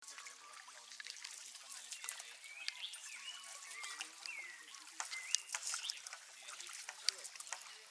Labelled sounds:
Pied Water Tyrant (Fluvicola pica)
- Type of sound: call
- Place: San Bernardo Del Viento, Córdoba, Colombia
- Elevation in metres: 2
- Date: 2016-05-07 09:30